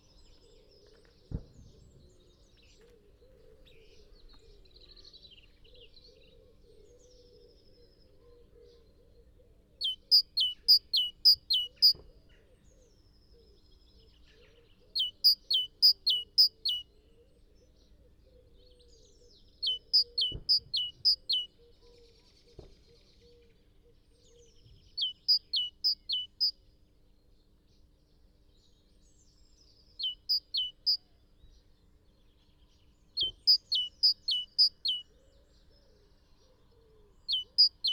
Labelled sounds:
Great Tit (Parus major)